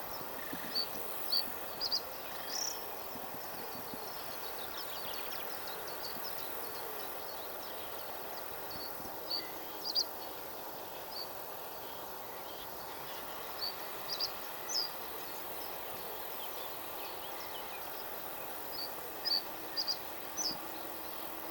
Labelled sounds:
Common Reed Bunting (Emberiza schoeniclus)
- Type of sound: song
- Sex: male
- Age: adult
- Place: Les Ventes-de-Bourse, Sarthe, Pays de la Loire, France
- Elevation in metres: 140
- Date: 2021-07-03 10:00